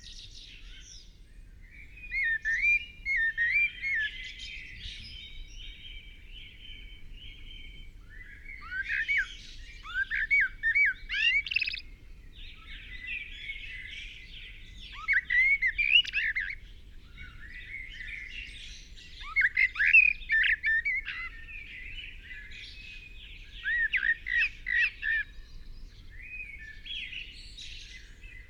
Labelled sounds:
Common Blackbird (Turdus merula)
- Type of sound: song